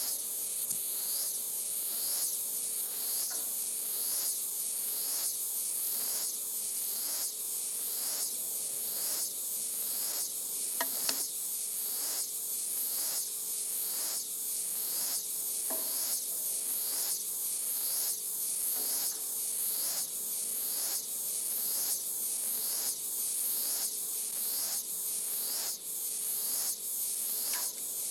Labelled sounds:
Stripe-winged Grasshopper (Stenobothrus lineatus)
- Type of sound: courtship song